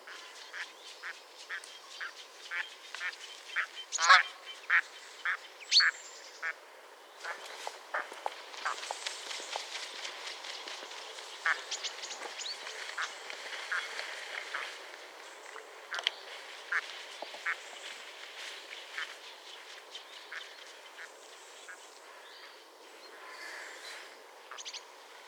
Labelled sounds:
Canada Goose (Branta canadensis)
- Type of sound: call, flight call, short call
- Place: Les Bréviaires, Yvelines, Île-de-France, France
- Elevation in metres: 170
- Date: 2019-08-03 06:30